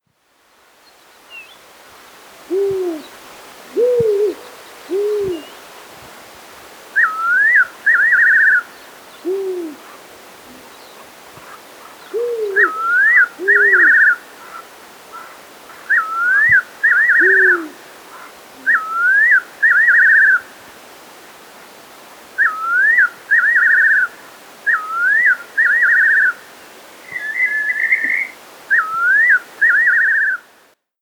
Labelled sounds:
Fiery-necked Nightjar (Caprimulgus pectoralis)
- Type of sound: call
- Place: Klerksdorp, Southern DC, North West, South Africa
- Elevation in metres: 1400
- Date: 2019-09-07 06:00
- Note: Birds calling from stand of Bluegum trees